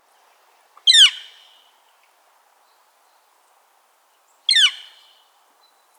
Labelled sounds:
Northern Flicker (Colaptes auratus)
- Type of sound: call
- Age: adult
- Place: Thornton Creek Ravine, Seattle, King County, Washington, United States
- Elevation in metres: 60
- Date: 2020-04-19 8:36
- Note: Bird calling from the top of a large pine in a lawn/treed urban environment